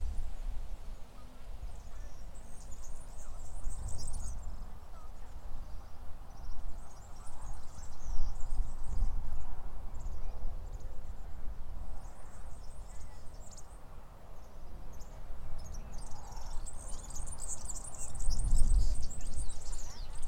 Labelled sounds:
European Serin (Serinus serinus)
- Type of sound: song
- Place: Tarragonès (near Cambrils), Tarragona, Catalunya, Spain
- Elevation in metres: 30
- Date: 2020-05-17 09:00